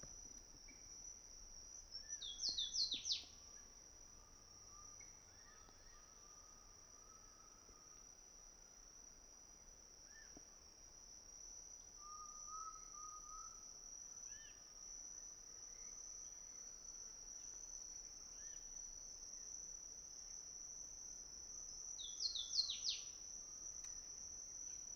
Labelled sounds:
Flavescent Warbler (Myiothlypis flaveola)
- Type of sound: song
- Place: Est. Francia, General José Ballivián, Departamento del Beni, Bolivia
- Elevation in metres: 170
- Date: 2022-09-13 17:19